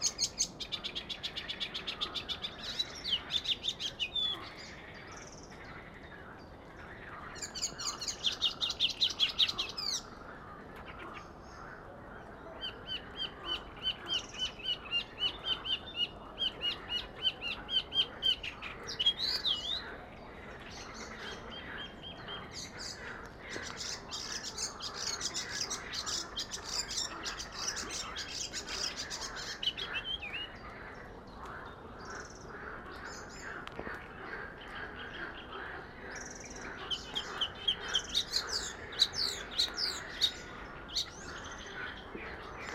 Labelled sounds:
Icterine Warbler (Hippolais icterina)
- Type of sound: song